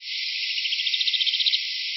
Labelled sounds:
Cordilleran Canastero (Asthenes modesta)
- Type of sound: call
- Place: San José de Maipo (near Las Yeseras), Cordillera, Región Metropolitana, Chile
- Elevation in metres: 2600
- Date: 2019-10-29 12:30